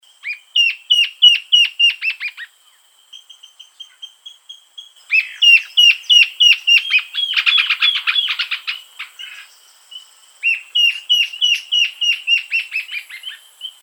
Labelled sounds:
Parker's Antbird (Cercomacroides parkeri)
- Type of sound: song
- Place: RNA Arrierito Anioqueño, Colombia
- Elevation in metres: 1600
- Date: 2013-03-18